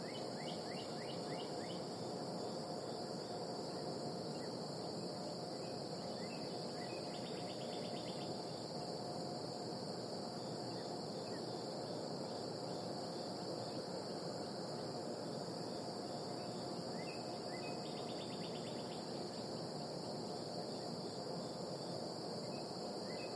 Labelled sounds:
Northern Cardinal (Cardinalis cardinalis)